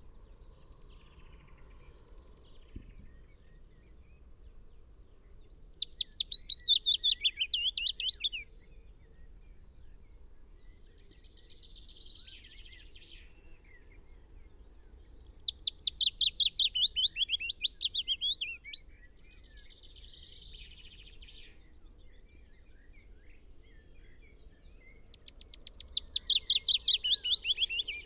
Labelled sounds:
Willow Warbler (Phylloscopus trochilus)
- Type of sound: song